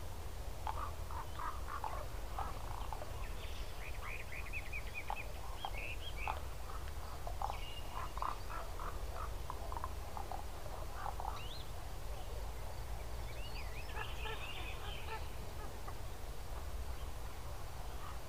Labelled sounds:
Northern Raven (Corvus corax)
- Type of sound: song